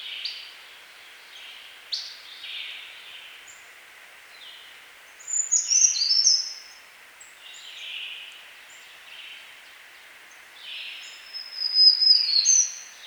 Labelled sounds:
Brown Creeper (Certhia americana)
- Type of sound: song